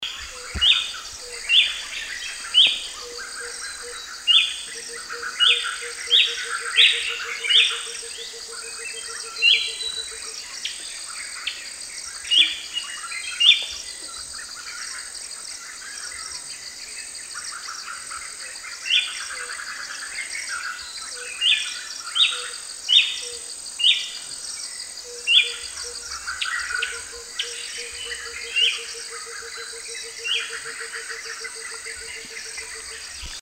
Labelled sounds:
Red-tailed Greenbul (Criniger calurus)
- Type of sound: call
- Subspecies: calurus
- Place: Lake Barombi Mbo, Cameroon
- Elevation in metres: 700
- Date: 2012-03-28
- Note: calling from the edge of a banana grove in primary forest